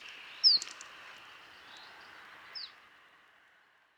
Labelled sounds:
Iberian Chiffchaff (Phylloscopus ibericus)
- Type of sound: call
- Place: Arrondissement de Montpellier (near Sète), Hérault, Occitanie, France
- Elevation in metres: 50
- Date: 2023-04-23 08:00